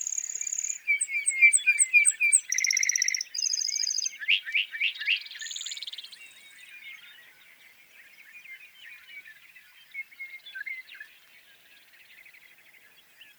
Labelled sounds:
Lark Bunting (Calamospiza melanocorys)